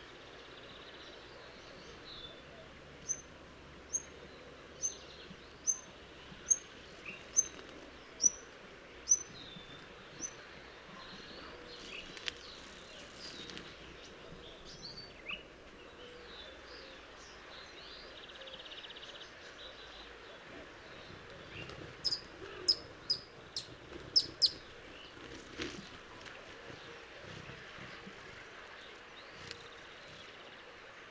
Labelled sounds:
Blue-throated Mountaingem (Lampornis clemenciae)